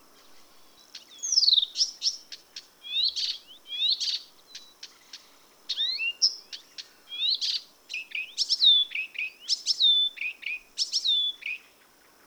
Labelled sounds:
Blyth's Reed Warbler (Acrocephalus dumetorum)